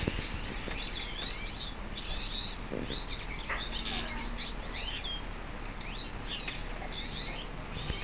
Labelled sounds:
Twite (Linaria flavirostris)
- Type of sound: call
- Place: Östersund, Östersund Municipality, Jämtlands län, Sweden
- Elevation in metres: 340
- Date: 2022-03-09 07:03